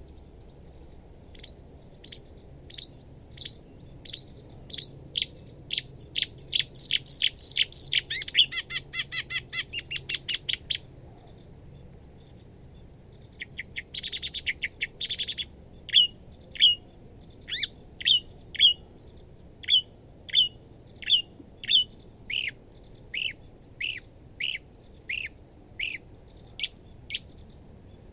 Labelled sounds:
Marsh Warbler (Acrocephalus palustris)
- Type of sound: song